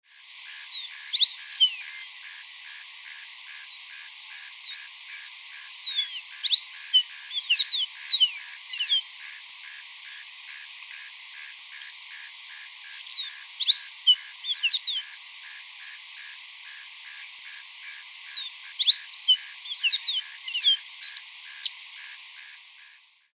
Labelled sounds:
Marsh Seedeater (Sporophila palustris)
- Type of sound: song
- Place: Ruta 39, Corrientes, Argentina
- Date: 2003-12-04